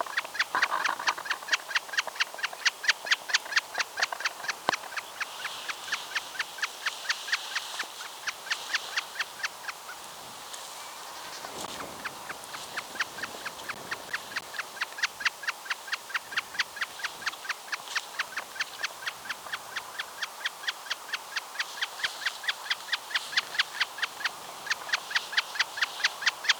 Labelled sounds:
Common Snipe (Gallinago gallinago)